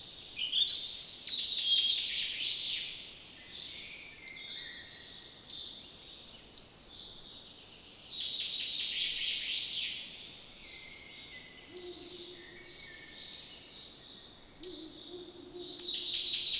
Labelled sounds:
Collared Flycatcher (Ficedula albicollis)